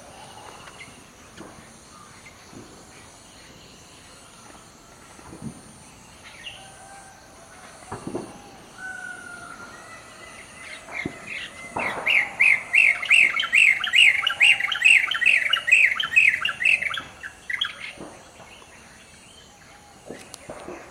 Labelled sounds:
Bronzed Drongo (Dicrurus aeneus)
- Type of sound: song